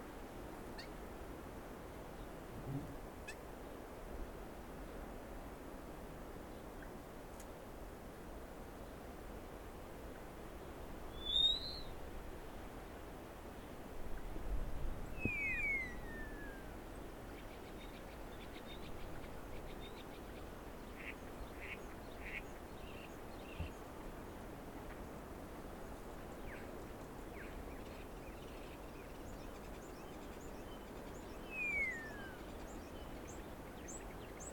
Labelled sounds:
Common Starling (Sturnus vulgaris)